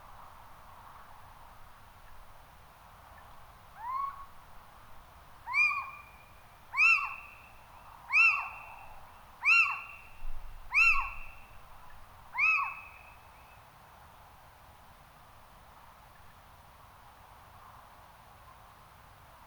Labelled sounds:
Little Owl (Athene noctua)